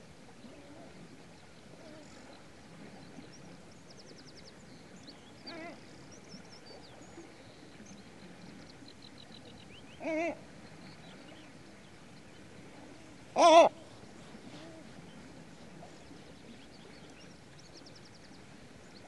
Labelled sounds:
Great Black-backed Gull (Larus marinus)
- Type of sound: flight call
- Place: Barleycove, County Cork, Ireland
- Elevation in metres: 0
- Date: 2022-06-26 07:00